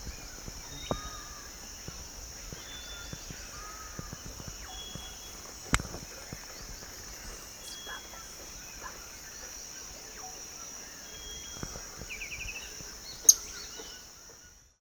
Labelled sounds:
Yellow-browed Tody-Flycatcher (Todirostrum chrysocrotaphum)
- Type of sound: song